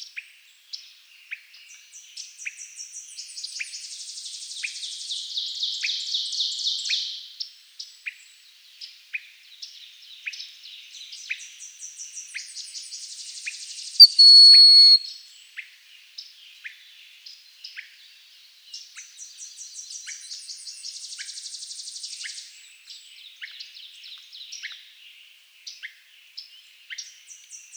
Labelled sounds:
Ovenbird (Seiurus aurocapilla)
- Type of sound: song